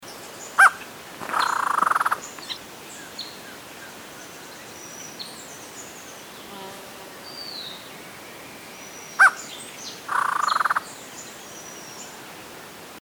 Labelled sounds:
Collared Antshrike (Thamnophilus bernardi)
- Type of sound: call
- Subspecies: bernardi
- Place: Jorupe NR, Loja, Ecuador
- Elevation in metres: 650
- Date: 2018-03-26